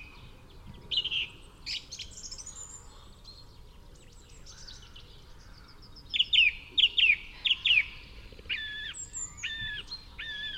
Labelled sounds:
Song Thrush (Turdus philomelos)
- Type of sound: song